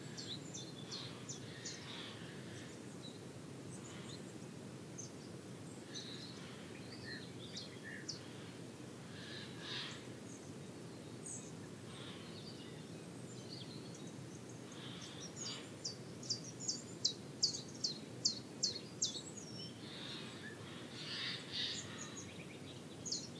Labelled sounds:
Song Thrush (Turdus philomelos)
- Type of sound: song